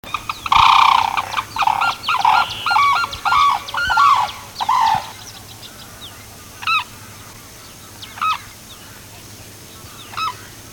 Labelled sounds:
Sarus Crane (Antigone antigone)
- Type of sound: call
- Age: adult
- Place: Keoladeo National Park, Bharatpur, Rajasthan, India
- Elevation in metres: 170
- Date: 1986-02-13 10:30
- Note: Two pairs calling to each other